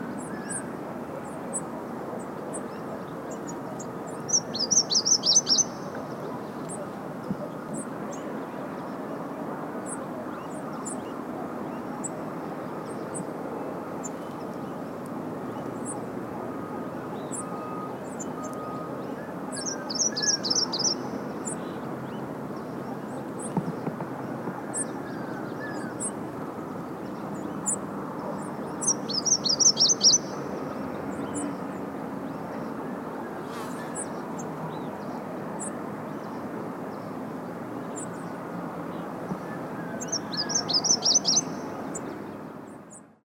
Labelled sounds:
Slate-throated Whitestart (Myioborus miniatus)
- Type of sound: song